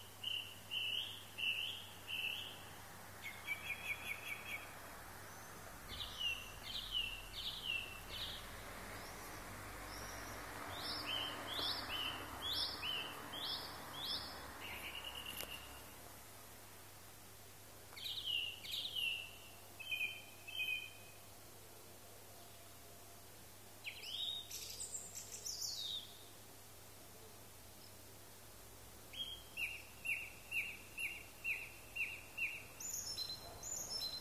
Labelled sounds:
Song Thrush (Turdus philomelos)
- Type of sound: song
- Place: Provins, Seine-et-Marne, Île-de-France, France
- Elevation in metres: 90
- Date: 2016-08-14 22:00
- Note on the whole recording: Urban aera. The bird was singing from a roof top, for ten minutes. I think, but I'm not sure, that it was answering to an other thrush